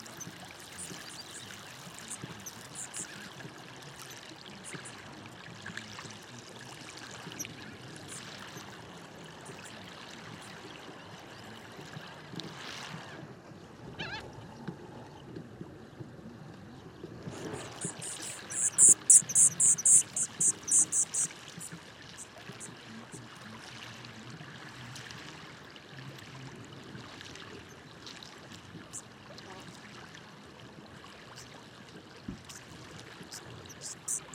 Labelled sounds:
Savannah Sparrow (Passerculus sandwichensis)